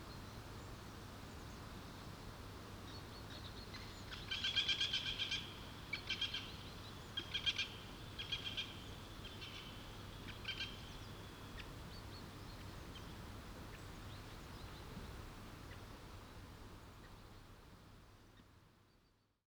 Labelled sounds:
Grey-headed Woodpecker (Picus canus)